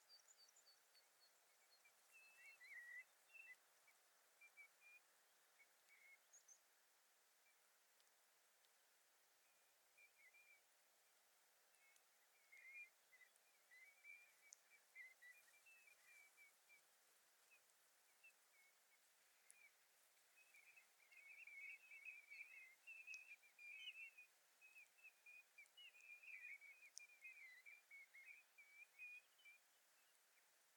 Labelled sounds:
European Golden Plover (Pluvialis apricaria)
- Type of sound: call
- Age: adult
- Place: Ireland, Cork, County Cork
- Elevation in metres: 500
- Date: 2020-03-18 11:00
- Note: flock of 50 birds resting on moorland and then taking off